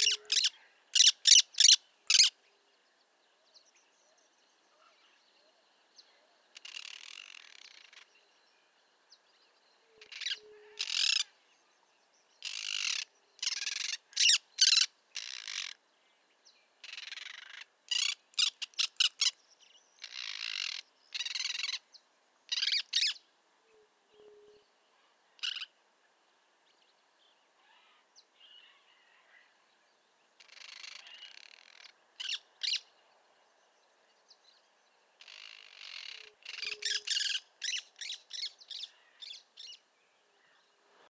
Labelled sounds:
Cliff Parakeet (Myiopsitta luchsi)
- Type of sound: call